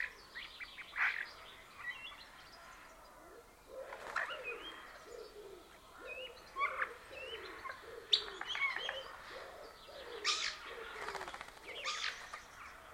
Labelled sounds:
Common Starling (Sturnus vulgaris)
- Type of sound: song